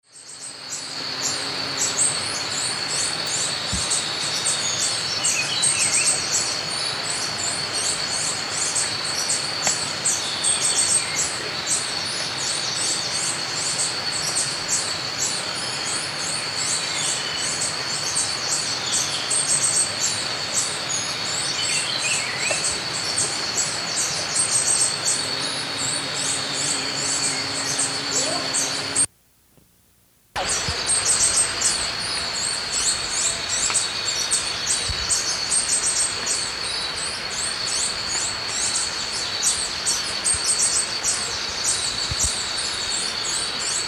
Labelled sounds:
White-tipped Sicklebill (Eutoxeres aquila)
- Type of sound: song
- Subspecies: aquila
- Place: Napo: km 3 Narupa-Loreto road, Ecuador
- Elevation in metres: 1250
- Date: 1996-08-28 6:10